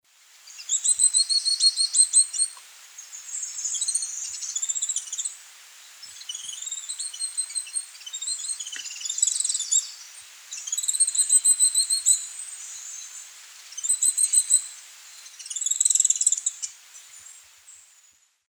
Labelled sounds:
Barred Becard (Pachyramphus versicolor)
- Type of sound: call, song
- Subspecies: versicolor
- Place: Napo: 'Cabañas San Isidro', 1-2 km SW Cosanga, Ecuador
- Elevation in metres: 1940
- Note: Moore et al. 2013: Bird Sounds of Ecuador DVD Several foraging birds